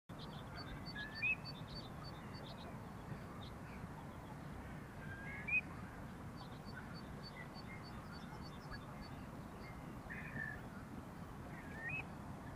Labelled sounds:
Eurasian Curlew (Numenius arquata)
- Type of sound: flight call
- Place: Oder-Spree (near Storkow (Mark)), Brandenburg, Germany
- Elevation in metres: 30
- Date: 2018-03-26 08:46